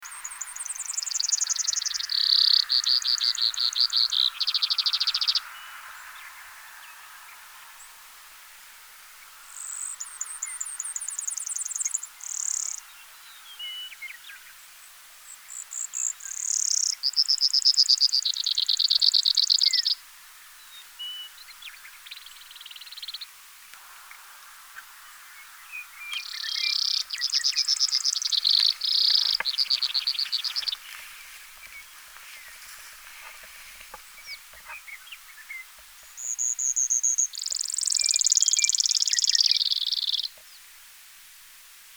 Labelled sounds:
Brewer's Sparrow (Spizella breweri)
- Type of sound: song
- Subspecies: breweri
- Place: Brewsters Ridge, Mesa Co., Colorado, United States
- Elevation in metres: 1500
- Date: 2015-04-23 07:52
- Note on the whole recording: Same bird as XC362523